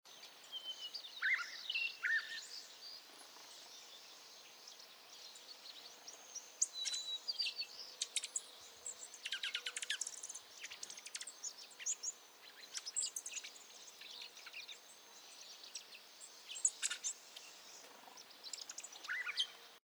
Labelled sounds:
Curve-billed Thrasher (Toxostoma curvirostre)
- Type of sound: call
- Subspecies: celsum
- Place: Portal, Arizona, United States
- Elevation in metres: 1400
- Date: 2013-03-06 09:40
- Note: liquid chortle phrase 2x